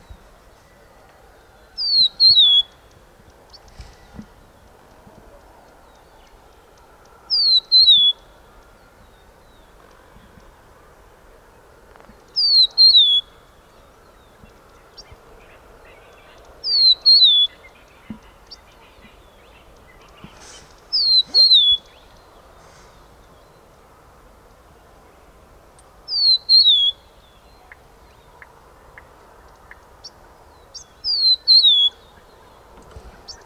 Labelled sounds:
Rufous-naped Lark (Mirafra africana)